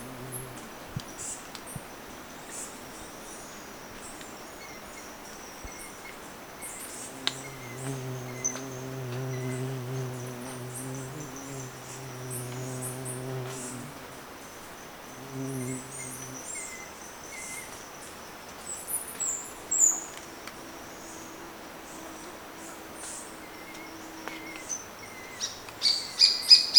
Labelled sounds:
Uniform Treehunter (Thripadectes ignobilis)
- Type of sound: song